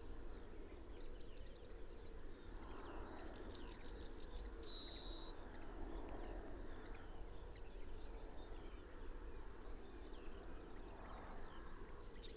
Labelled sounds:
Yellowhammer (Emberiza citrinella)
- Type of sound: song